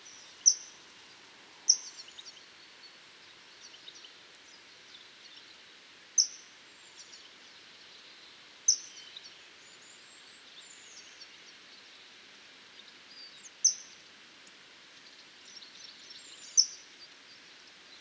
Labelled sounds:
Common Kingfisher (Alcedo atthis)
- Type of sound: song